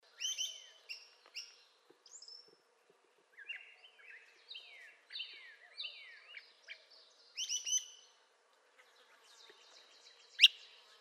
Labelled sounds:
Nutting's Flycatcher (Myiarchus nuttingi)
- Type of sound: call
- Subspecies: inquietus
- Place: Arroyo Uvalama, Álamos, Sonora, Mexico
- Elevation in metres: 400
- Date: 2018-05-10 07:21
- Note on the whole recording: up to four birds interacting with vocalizations and chases, perhaps two pairs nominally on opposite sides of the arroyo; several moderate hiatuses between the better parts